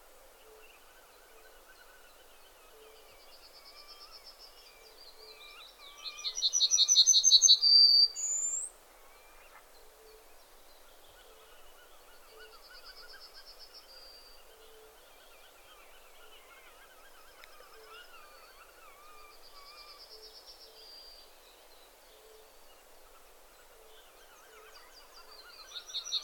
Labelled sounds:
Yellowhammer (Emberiza citrinella)
- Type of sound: song